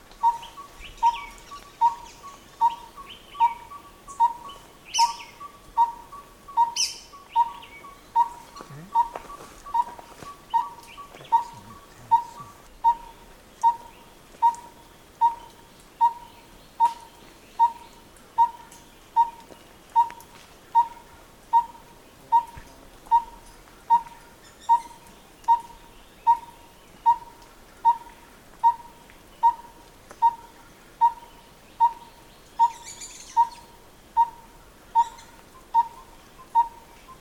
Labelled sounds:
Red-rumped Tinkerbird (Pogoniulus atroflavus)
- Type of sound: song
- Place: Quitende (near Santa Isabel), Quitexe, Uíge, Angola
- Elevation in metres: 850
- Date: 2023-08-05 12:30